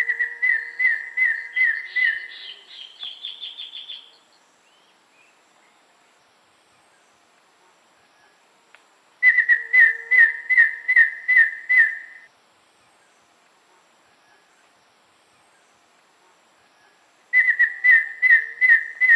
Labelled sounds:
Goeldi's Antbird (Percnostola goeldii)
- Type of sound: song